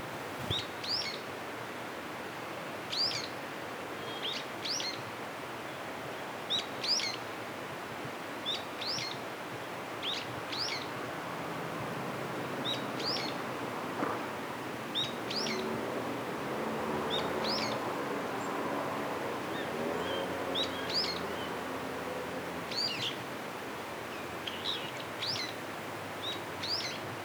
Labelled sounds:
Brown-eared Bulbul (Hypsipetes amaurotis)
- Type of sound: call
- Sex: male
- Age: adult
- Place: 空庭 CAMP SITE (near Suzaka), Nagano, Japan
- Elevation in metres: 1400
- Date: 2023-10-23 07:30